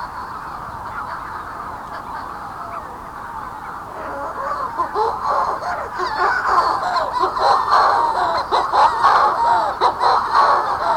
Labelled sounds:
Manx Shearwater (Puffinus puffinus)